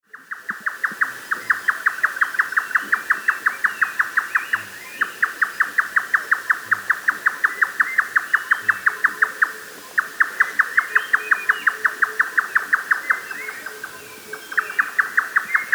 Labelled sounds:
Grey Nightjar (Caprimulgus jotaka)
- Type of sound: song
- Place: Lama Camp, near Eaglenest WLS, Arunachal Pradesh, India
- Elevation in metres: 2400
- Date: 2019-04-22 04:00